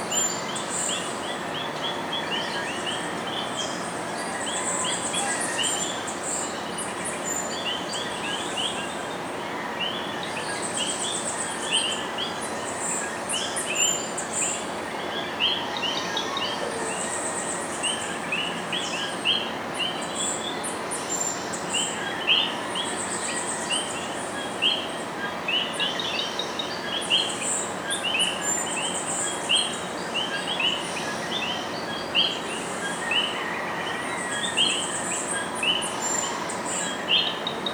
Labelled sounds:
Puerto Rican Spindalis (Spindalis portoricensis)
- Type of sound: song